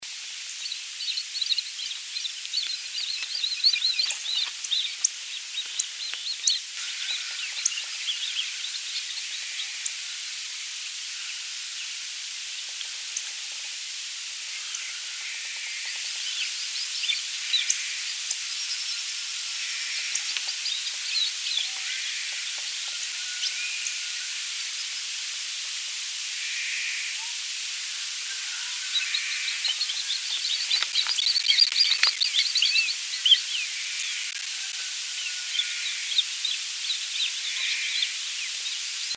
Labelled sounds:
Biscutate Swift (Streptoprocne biscutata)
- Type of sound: flight call
- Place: Guiné, Bahia, Brazil
- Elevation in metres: 1000
- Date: 2001-11-19 07:49
- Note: cerrado - various takes of birds flying very high, barely visible in clouds